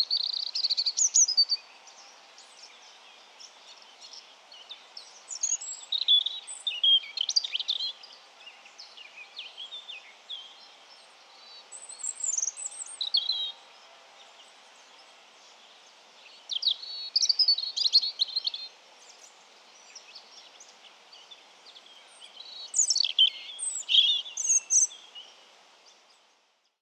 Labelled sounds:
European Robin (Erithacus rubecula)
- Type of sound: song